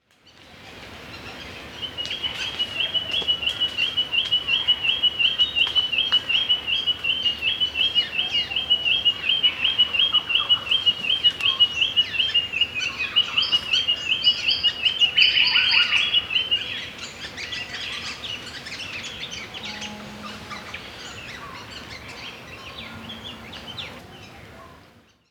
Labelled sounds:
Fairy Gerygone (Gerygone palpebrosa)
- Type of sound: song
- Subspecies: personata
- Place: Coen River, Oyala Thumotang National Park, Queensland, Australia
- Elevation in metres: 80
- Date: 2018-08-30 08:00
- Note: Long rambling song